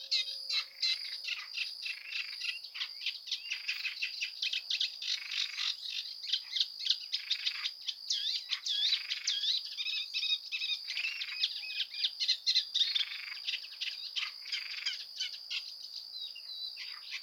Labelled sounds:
Eurasian Reed Warbler (Acrocephalus scirpaceus)
- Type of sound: song